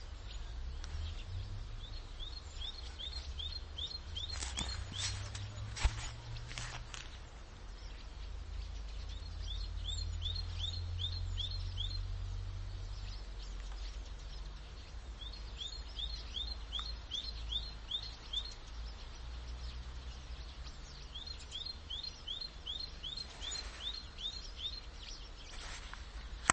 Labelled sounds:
Great Tit (Parus major)
- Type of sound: song
- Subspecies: major
- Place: Gmina Kęty (near Kęty), Powiat oświęcimski, Małopolskie, Poland
- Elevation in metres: 280
- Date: 2021-03-19 13:17